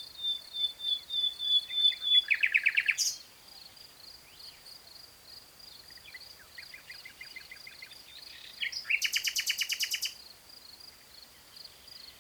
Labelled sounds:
Common Nightingale (Luscinia megarhynchos)
- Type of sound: song